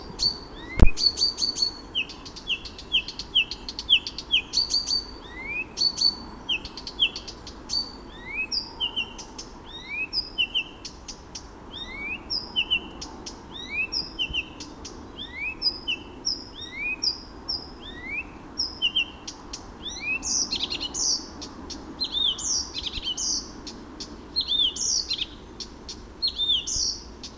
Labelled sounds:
Blyth's Reed Warbler (Acrocephalus dumetorum)
- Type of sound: song
- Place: Nordlimyra, Lørenskog, Akershus, Norway
- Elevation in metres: 160
- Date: 2017-06-21 02:18